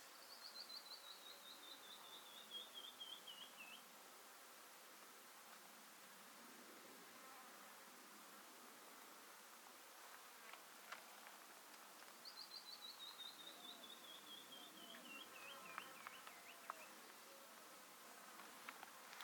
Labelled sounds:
Canyon Wren (Catherpes mexicanus)
- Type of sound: song
- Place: Chino Canyon, Santa Rita Mnts., Arizona, United States
- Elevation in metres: 1100
- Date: 2016-04-27 09:40
- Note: Recording amplified 2x and high-pass filtered